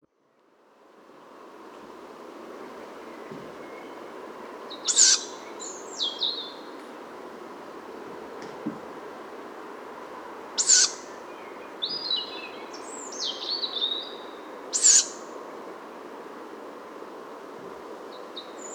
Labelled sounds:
Tawny Owl (Strix aluco)
- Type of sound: begging call, hatchling or nestling
- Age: nestling
- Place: Oskarsstenen (near Visby), Gotland, Gotlands län, Sweden
- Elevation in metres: 40
- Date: 2021-05-21 21:43